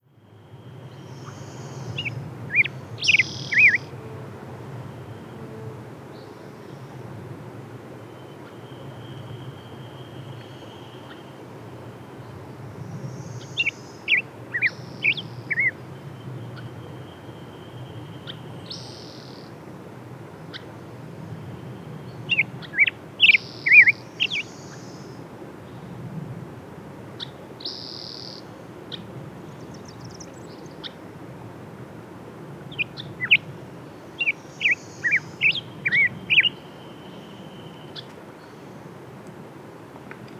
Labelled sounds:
Black-headed Grosbeak (Pheucticus melanocephalus)
- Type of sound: song
- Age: adult
- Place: Baywood-Los Osos, San Luis Obispo County, California, United States
- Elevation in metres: 60
- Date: 2023-06-24 07:11
- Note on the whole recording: Bird on hillside of trail, chaparral habitat